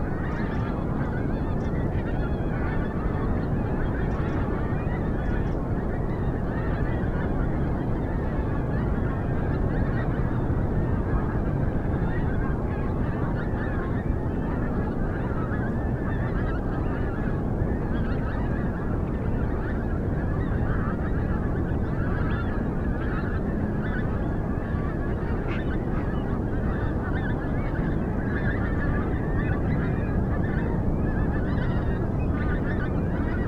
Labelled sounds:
Pink-footed Goose (Anser brachyrhynchus)